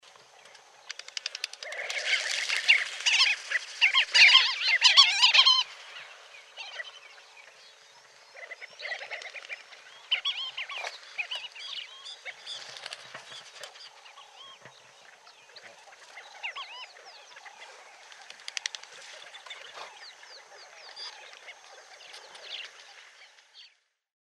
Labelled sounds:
Namaqua Sandgrouse (Pterocles namaqua)
- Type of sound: call
- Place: Etosha National Park, east side, Namibia
- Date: 2016-11-16 8:00